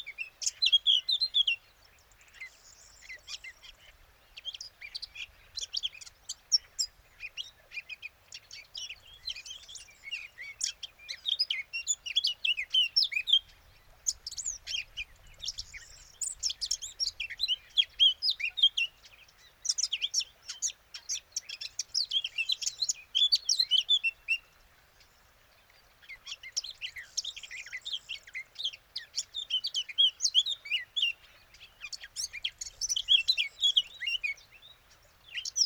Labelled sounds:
Eurasian Blackcap (Sylvia atricapilla)
- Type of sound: song